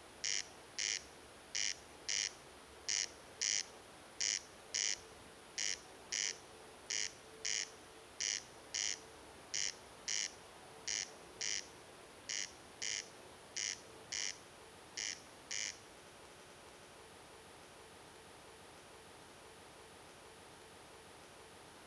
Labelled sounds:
Corn Crake (Crex crex)
- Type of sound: song